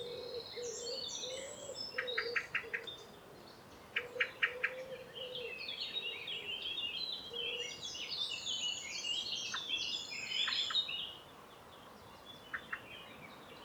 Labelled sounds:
Common Wood Pigeon (Columba palumbus)
- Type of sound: song